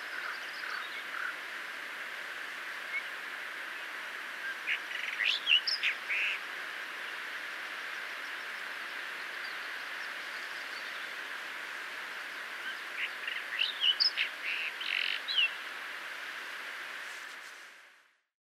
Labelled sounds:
Sentinel Rock Thrush (Monticola explorator)